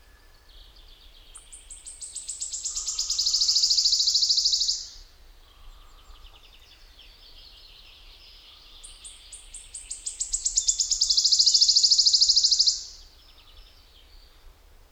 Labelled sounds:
Wood Warbler (Phylloscopus sibilatrix)
- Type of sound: song